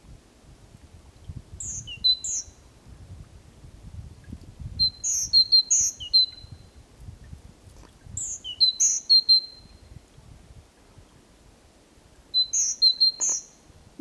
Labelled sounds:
Great Tit (Parus major)
- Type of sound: song